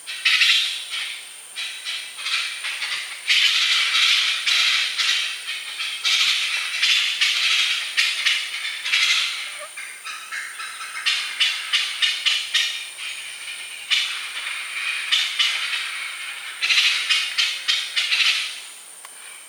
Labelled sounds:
Dark-winged Trumpeter (Psophia viridis)
- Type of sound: call